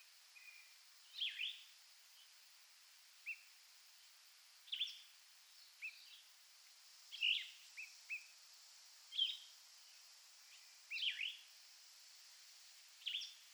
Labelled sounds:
Greater Pewee (Contopus pertinax)
- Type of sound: call